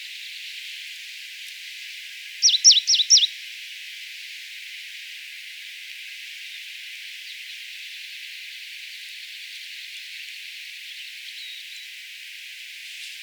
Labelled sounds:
Dusky Warbler (Phylloscopus fuscatus)
- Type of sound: song